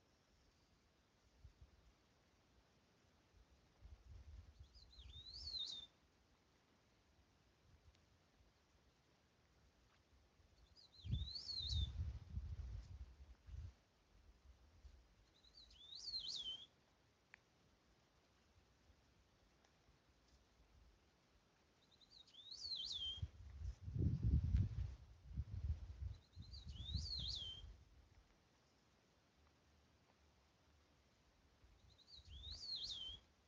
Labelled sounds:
Aberrant Bush Warbler (Horornis flavolivaceus)
- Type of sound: song